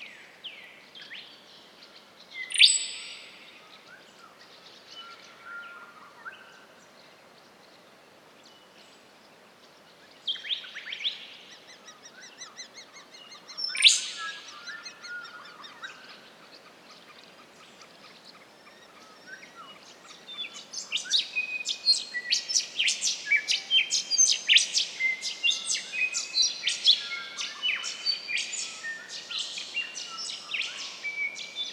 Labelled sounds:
Rufous Songlark (Cincloramphus mathewsi)